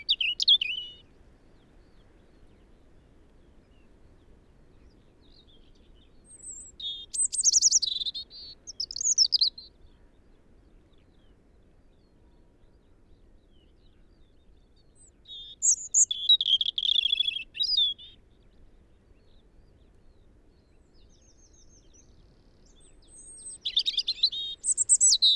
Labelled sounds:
European Robin (Erithacus rubecula)
- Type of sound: song